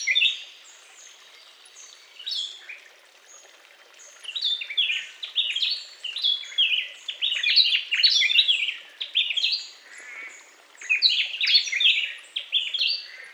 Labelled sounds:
Grey-breasted Wood Wren (Henicorhina leucophrys)
- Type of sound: song